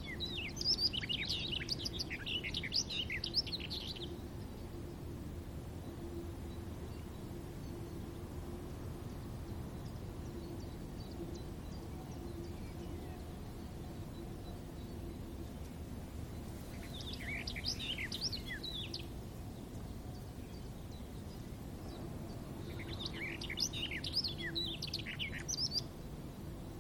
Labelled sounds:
Barred Warbler (Curruca nisoria)